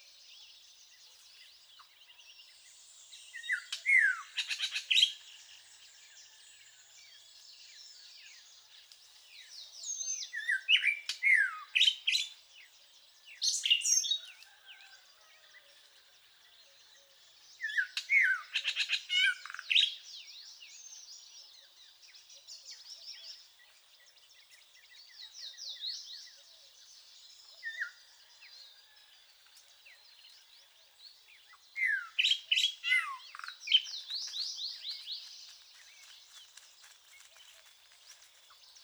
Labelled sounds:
Blue Mockingbird (Melanotis caerulescens)
- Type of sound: song